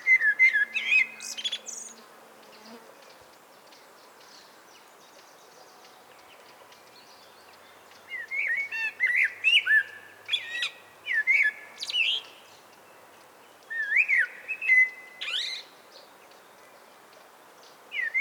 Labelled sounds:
Common Blackbird (Turdus merula)
- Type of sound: song